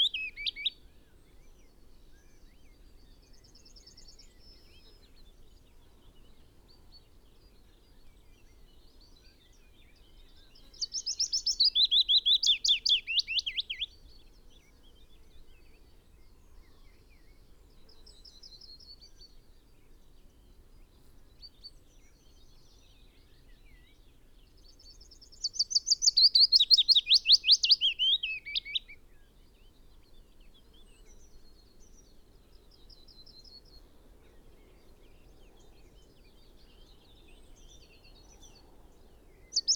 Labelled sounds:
Willow Warbler (Phylloscopus trochilus)